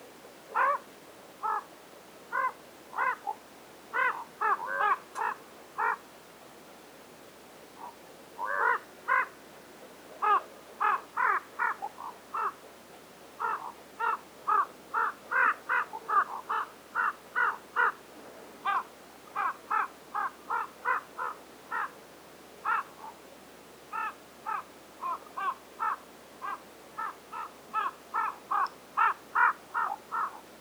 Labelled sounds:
Northern Raven (Corvus corax)
- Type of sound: call
- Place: Kõima, Pärnu City, Pärnu County, Estonia
- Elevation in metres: 30
- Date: 2024-03-19 13:00
- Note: 4 individuals flight over, Noise reduction, hpf